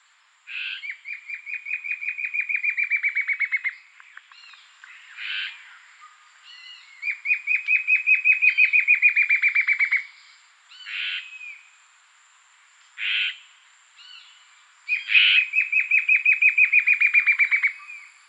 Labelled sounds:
Black-tailed Antbird (Myrmoborus melanurus)
- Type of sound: call, song
- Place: R’o Yanayacu area near Muyuna lodge, Loreto, Peru
- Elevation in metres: 90
- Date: 2015-05-26 15:30